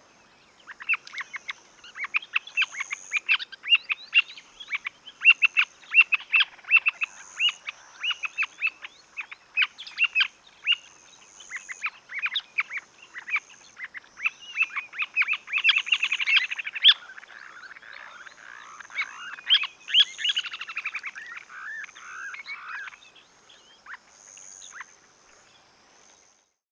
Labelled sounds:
Semipalmated Plover (Charadrius semipalmatus)
- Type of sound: call